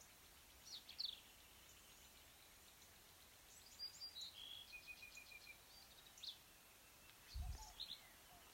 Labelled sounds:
Black-capped Vireo (Vireo atricapilla)
- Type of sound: song
- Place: South Llano River State Park, Junction, Kimble, Texas, United States
- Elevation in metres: 550
- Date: 2019-03-21 13:00